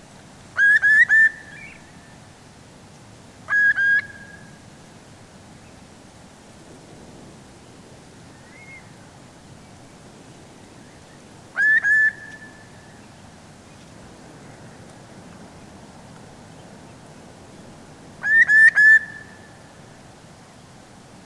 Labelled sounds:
Eurasian Curlew (Numenius arquata)
- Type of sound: nocturnal flight call